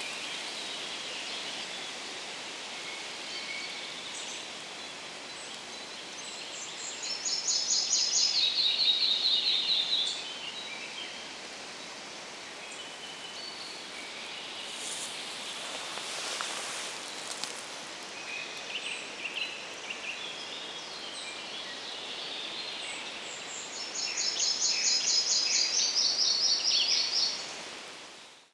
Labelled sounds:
Red-breasted Flycatcher (Ficedula parva)
- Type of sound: song